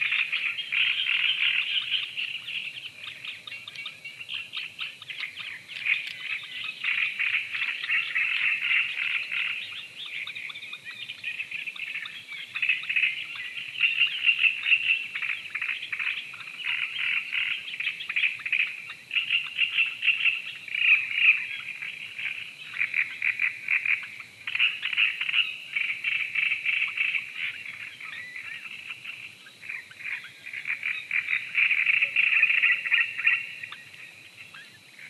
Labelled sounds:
Great Reed Warbler (Acrocephalus arundinaceus)
- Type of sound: song